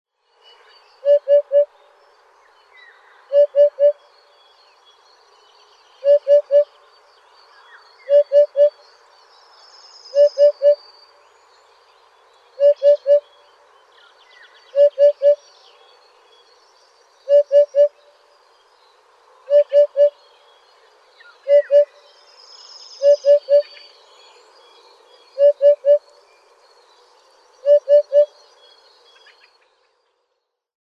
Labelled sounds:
Eurasian Hoopoe (Upupa epops)
- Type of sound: song
- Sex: male
- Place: Poland
- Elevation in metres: 100
- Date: 2019-05-26 6:00
- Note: strong wind